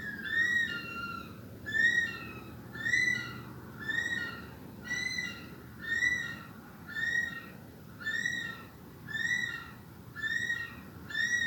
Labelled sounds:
Bush Stone-curlew (Burhinus grallarius)
- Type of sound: call